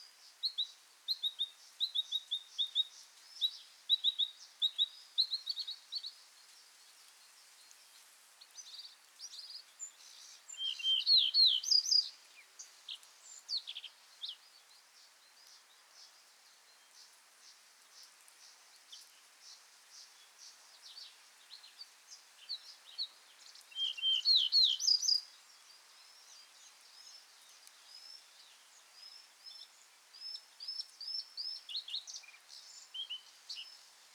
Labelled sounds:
Bluethroat (Luscinia svecica)
- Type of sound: song